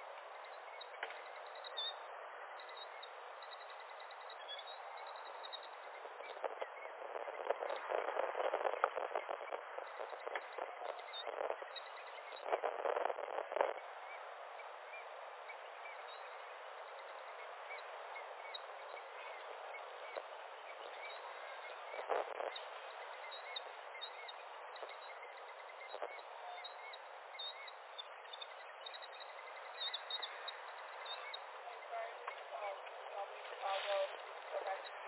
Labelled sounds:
Killdeer (Charadrius vociferus)
- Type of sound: song